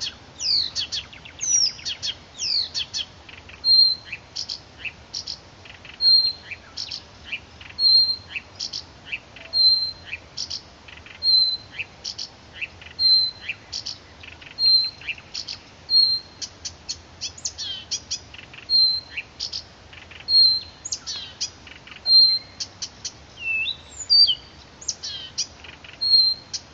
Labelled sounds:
Blyth's Reed Warbler (Acrocephalus dumetorum)
- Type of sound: song